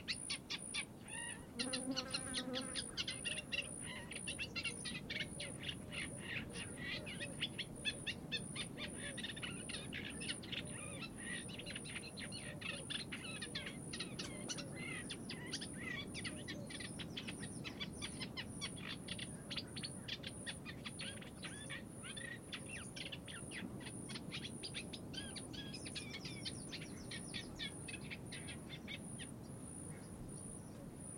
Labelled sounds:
Eurasian Reed Warbler (Acrocephalus scirpaceus)
- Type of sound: song